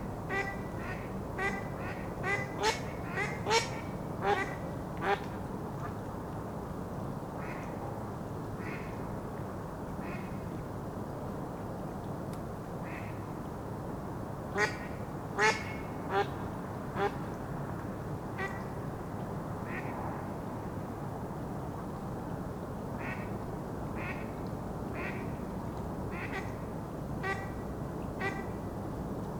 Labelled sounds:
Mallard (Anas platyrhynchos)
- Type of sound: autumn call